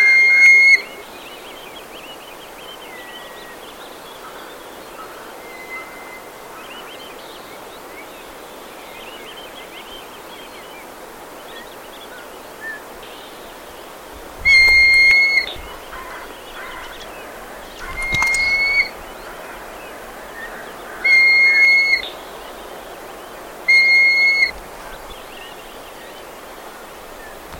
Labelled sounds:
Chinese Monal (Lophophorus lhuysii)
- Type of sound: song